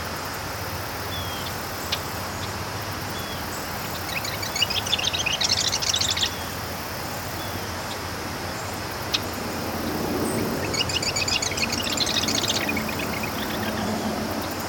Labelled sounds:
Marsh Wren (Cistothorus palustris)
- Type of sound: song